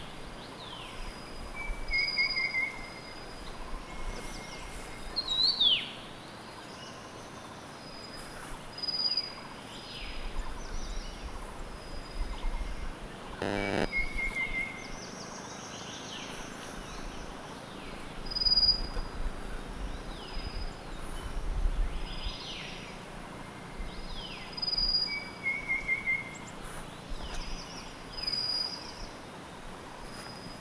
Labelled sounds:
Rufous-capped Babbler (Cyanoderma ruficeps)
- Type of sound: song
- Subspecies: praecognitum
- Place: Taiwan, Kaohsiung City
- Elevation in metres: 1300
- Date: 2021-04-15 07:13
- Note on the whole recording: Interesting 5-noted songs between 1,900-2,900Hz